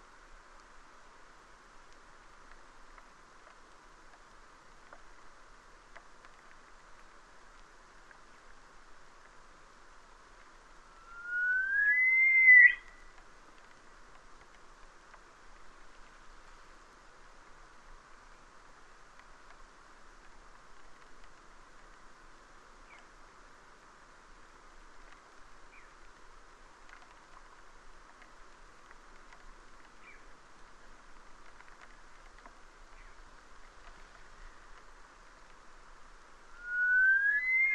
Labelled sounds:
Himalayan Snowcock (Tetraogallus himalayensis)
- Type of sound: song